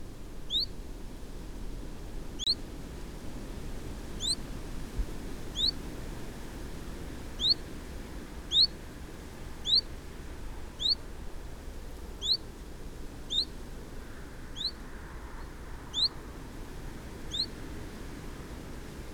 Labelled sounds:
Common Chiffchaff (Phylloscopus collybita)
- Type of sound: call
- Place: Ryedale District (near East Lutton), North Yorkshire, England, United Kingdom
- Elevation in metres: 90
- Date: 2013-09-07 08:01